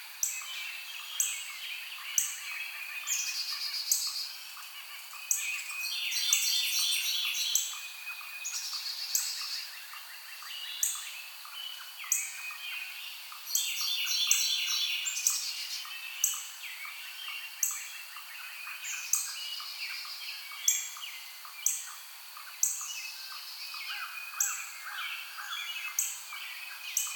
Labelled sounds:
Carolina Wren (Thryothorus ludovicianus)
- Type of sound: song